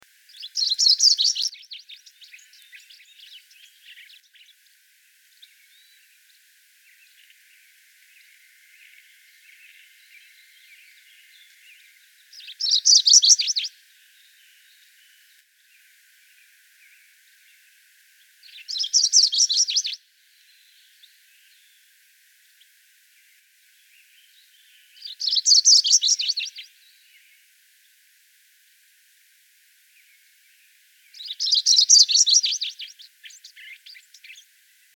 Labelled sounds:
MacGillivray's Warbler (Geothlypis tolmiei)
- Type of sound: song
- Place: Dolores Co., Colorado, United States
- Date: 2007-05-30 11:05
- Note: quiet and hard to hear chattering notes after first and final strophes somewhat unusual